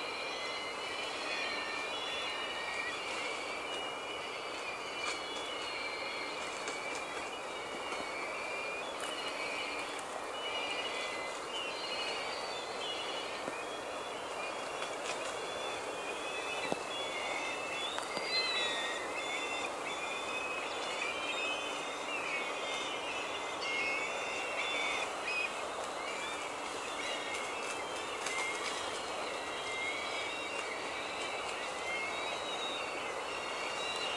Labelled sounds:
Black Kite (Milvus migrans)
- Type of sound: alarm call